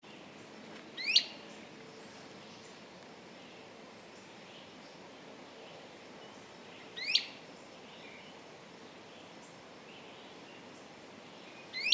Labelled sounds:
Great Crested Flycatcher (Myiarchus crinitus)
- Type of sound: call
- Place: Romulus, Seneca County, New York, United States
- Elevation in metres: 170
- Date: 2020-06-01 10:00